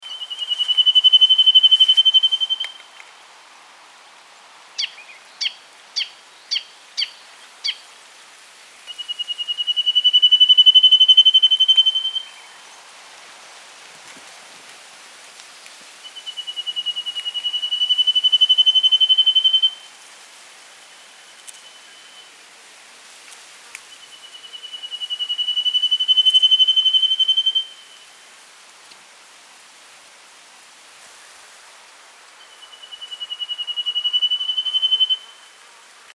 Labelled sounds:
Trilling Cisticola (Cisticola woosnami)
- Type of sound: song
- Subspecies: lufira
- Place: Malawi - Luwawa Forest Lodge area, Mzimba, Northern Region, Malawi
- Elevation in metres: 1600
- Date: 2015-11-28 15:33